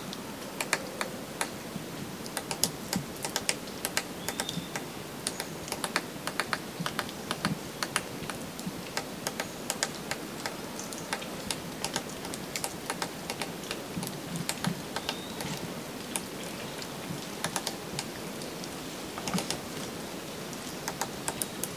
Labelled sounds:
Ecuadorian Piculet (Picumnus sclateri)
- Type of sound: drumming